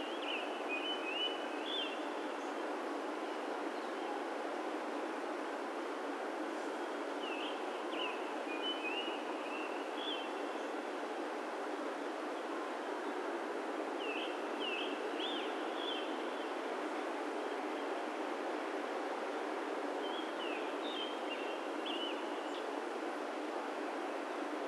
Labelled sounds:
Austral Thrush (Turdus falcklandii)